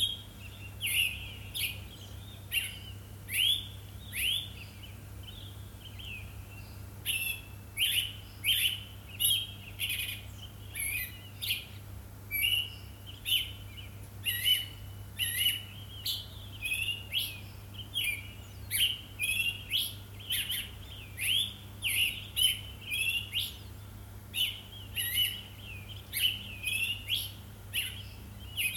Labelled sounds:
Austral Thrush (Turdus falcklandii)
- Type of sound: song